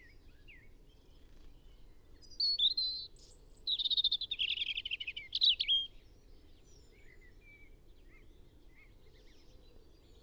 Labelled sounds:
European Robin (Erithacus rubecula)
- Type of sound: song
- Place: Ryedale District (near Helperthorpe), North Yorkshire, England, United Kingdom
- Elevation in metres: 80
- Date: 2017-05-18 06:36